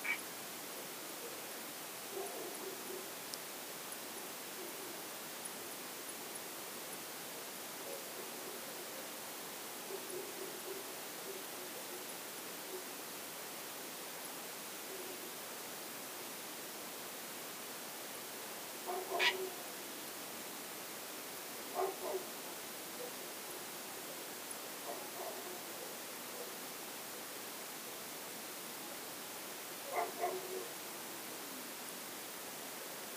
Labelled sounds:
Purple Heron (Ardea purpurea)
- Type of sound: nocturnal flight call